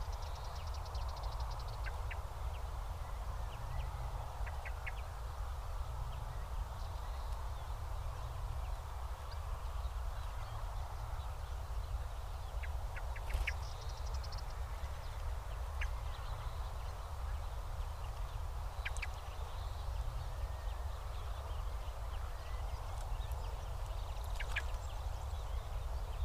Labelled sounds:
Common Blackbird (Turdus merula)
- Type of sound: call